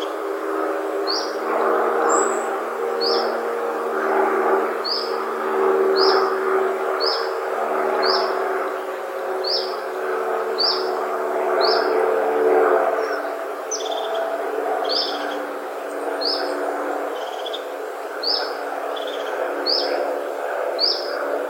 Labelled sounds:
Common Chiffchaff (Phylloscopus collybita)
- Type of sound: call